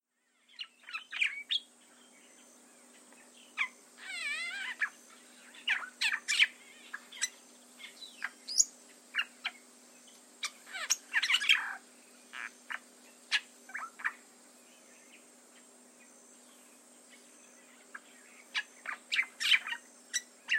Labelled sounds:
Greater Blue-eared Starling (Lamprotornis chalybaeus)
- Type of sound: song
- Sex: male
- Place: Sandibe, Okavango Delta, Botswana
- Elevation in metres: 950
- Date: 2018-09-11 15:00
- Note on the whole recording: No significant modification. Male bird singing with rival male singing in background. Both in mature tree canopy close to permanent water channel in the Delta